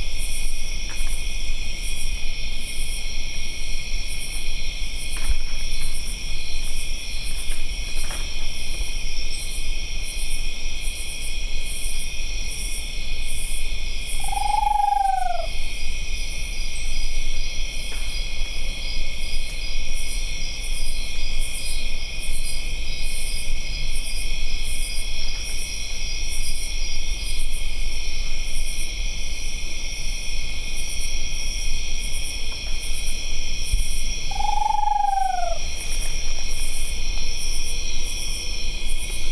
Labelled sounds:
Choco Screech Owl (Megascops centralis)
- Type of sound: song